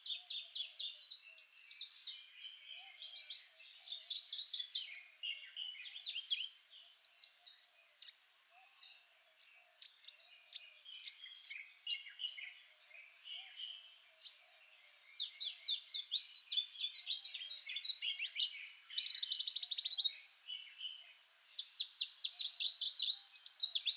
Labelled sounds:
Pallas's Leaf Warbler (Phylloscopus proregulus)
- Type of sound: song